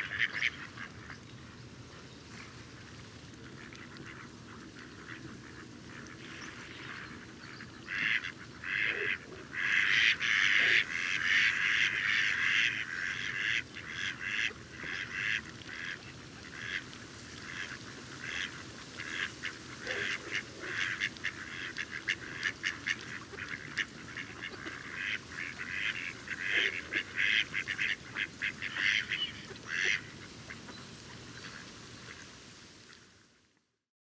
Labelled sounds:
Mallard (Anas platyrhynchos)
- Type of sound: call